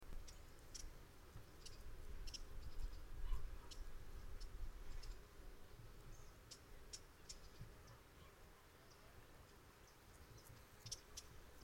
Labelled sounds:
Broad-billed Hummingbird (Cynanthus latirostris)
- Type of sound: call
- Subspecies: propinquus
- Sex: female
- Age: adult
- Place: Localidad Barranca del Ehecatl, Mexico
- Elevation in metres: 2300
- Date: 2021-10-07 08:30